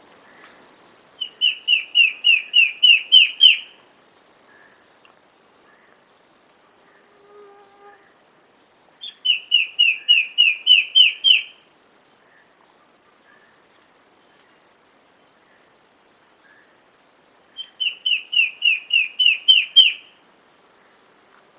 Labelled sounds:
Stub-tailed Antbird (Sipia berlepschi)
- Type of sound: song
- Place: Trail to the Rio Mira 4 km. west of Alto Tambo, Esmeraldas, Ecuador
- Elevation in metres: 700
- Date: 2010-12-16 15:30